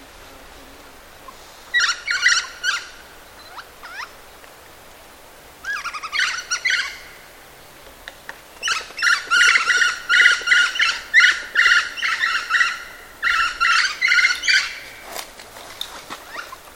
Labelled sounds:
Great Slaty Woodpecker (Mulleripicus pulverulentus)
- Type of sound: call, song
- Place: Prey Veng, Cambodia
- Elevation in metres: 90
- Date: 2016-02-06 16:00